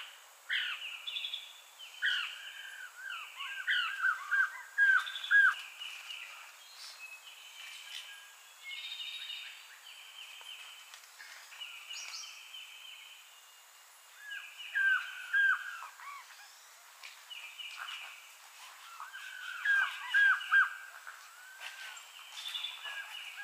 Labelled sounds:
Collared Trogon (Trogon collaris)